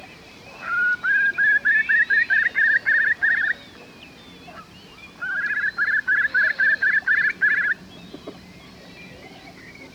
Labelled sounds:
Eurasian Curlew (Numenius arquata)
- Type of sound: song
- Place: Radonvilliers, Aube, Grand Est, France
- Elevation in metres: 140
- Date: 2022-01-01 00:00